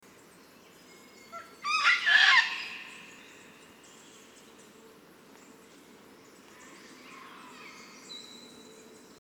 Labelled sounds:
Sulphur-crested Cockatoo (Cacatua galerita)
- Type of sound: call
- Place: Sherbrooke Forest, Belgrave, Victoria, Australia
- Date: 2012-01-01 08:40